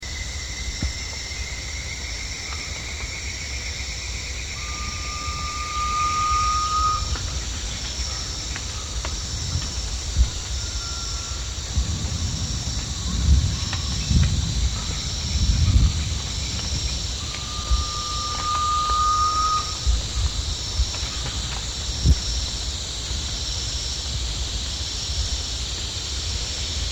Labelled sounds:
Black-crowned Pitta (Erythropitta ussheri)
- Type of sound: call, song
- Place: Borneo Rainforest Lodge, Danum Valley, Sabah, Borneo, Malaysia
- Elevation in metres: 150
- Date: 1996-12-24 09:30